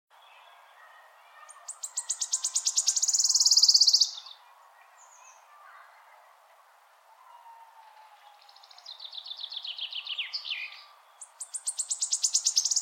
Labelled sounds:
Wood Warbler (Phylloscopus sibilatrix)
- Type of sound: call, song
- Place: Masala, Kirkkonummi, Uusimaa, Finland
- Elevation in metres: 30
- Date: 2016-05-03 09:33